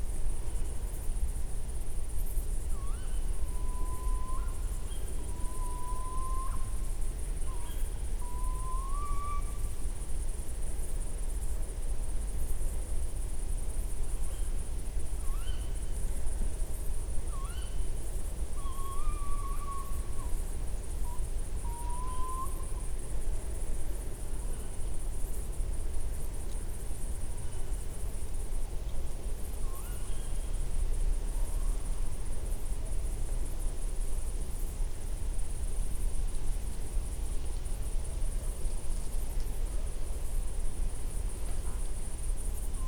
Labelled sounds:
Tawny Owl (Strix aluco)